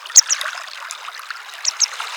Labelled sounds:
Grey Wagtail (Motacilla cinerea)
- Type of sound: call
- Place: Baikal Ringing Station, Tankhoy, Irkutsk, Russian Federation
- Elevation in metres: 440
- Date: 2018-05-15 14:30